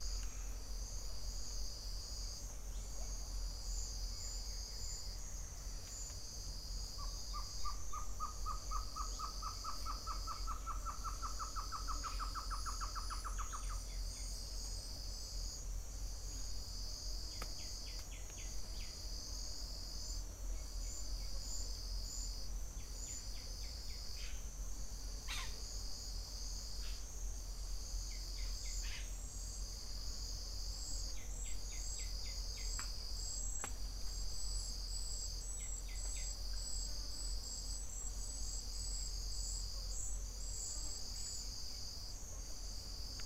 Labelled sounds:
Great Antshrike (Taraba major)
- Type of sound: song
- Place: Chiroisla, Orellana, Ecuador
- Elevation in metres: 220
- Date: 2014-08-07 08:00